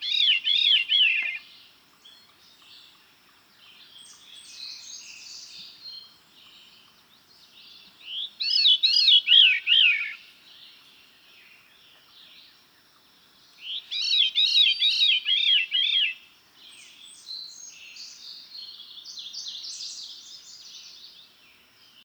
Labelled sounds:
Veery (Catharus fuscescens)
- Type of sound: song